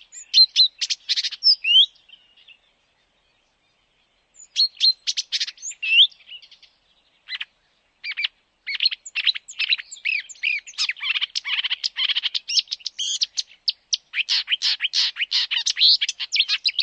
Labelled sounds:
Marsh Warbler (Acrocephalus palustris)